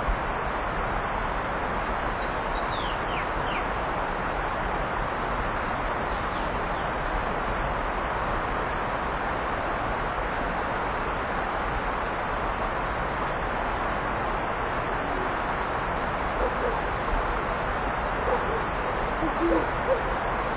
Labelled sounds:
Lesser Horned Owl (Bubo magellanicus)
- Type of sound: song